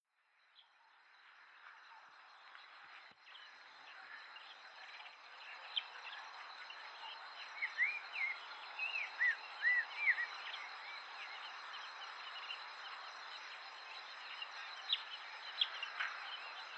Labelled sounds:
Black-crowned Tchagra (Tchagra senegalus)
- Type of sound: song
- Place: Kombo South, West Coast Region, Gambia
- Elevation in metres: 20
- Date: 2018-10-19 08:30
- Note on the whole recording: with Ebrima W. Barry